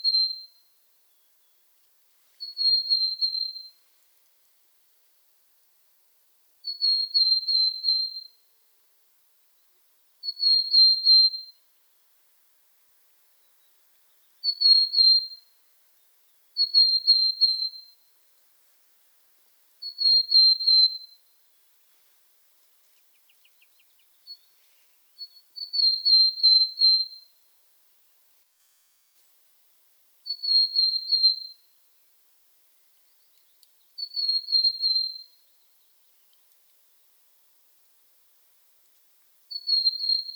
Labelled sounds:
Willow Tit (Poecile montanus)
- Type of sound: call